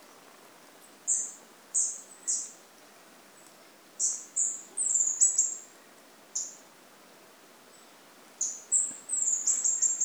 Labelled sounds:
Pale-billed Flowerpecker (Dicaeum erythrorhynchos)
- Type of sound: song
- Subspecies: erythrorhynchos
- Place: Tansa Wildlife Sanctuary, Belwad, Thane, Maharashtra, India
- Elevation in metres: 140
- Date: 2023-01-28 11:00